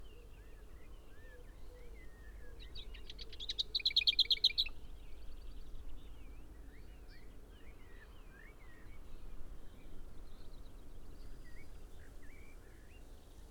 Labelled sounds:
Lesser Whitethroat (Curruca curruca)
- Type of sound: song
- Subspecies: curruca
- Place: Ryedale District (near Helperthorpe), North Yorkshire, England, United Kingdom
- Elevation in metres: 80
- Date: 2020-05-13 08:01